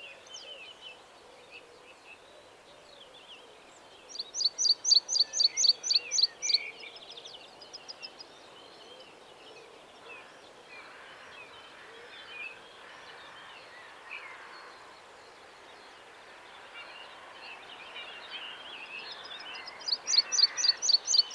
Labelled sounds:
Meadow Pipit (Anthus pratensis)
- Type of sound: song